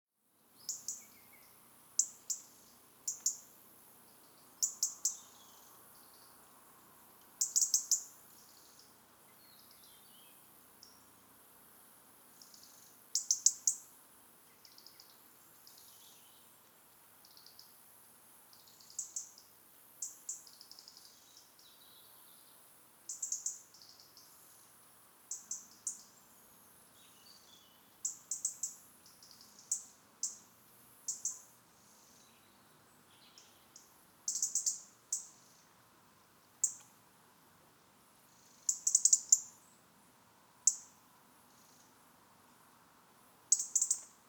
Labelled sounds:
European Robin (Erithacus rubecula)
- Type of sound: call
- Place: L'âne qui vole (near Cordes-sur-Ciel), Tarn, Occitanie, France
- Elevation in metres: 180
- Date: 2023-09-24 19:35